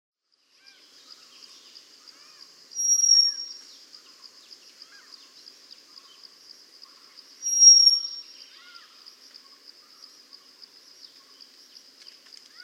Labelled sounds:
Malabar Whistling Thrush (Myophonus horsfieldii)
- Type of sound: call
- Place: Periyar Tiger Reserve trail, Idukki County, Kerala, India
- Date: 2017-04-13 15:00